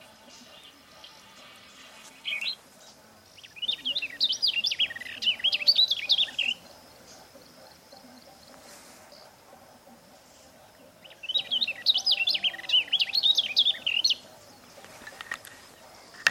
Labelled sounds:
Swamp Grass Babbler (Laticilla cinerascens)
- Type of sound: song
- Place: Darrang, Assam, India
- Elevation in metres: 50
- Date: 2018-12-26 16:30